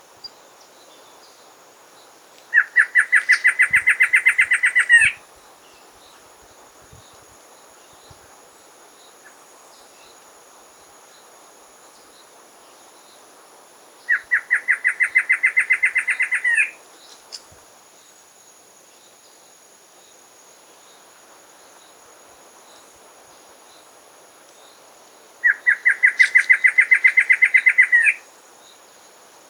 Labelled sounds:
Black-hooded Antshrike (Thamnophilus bridgesi)
- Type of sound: song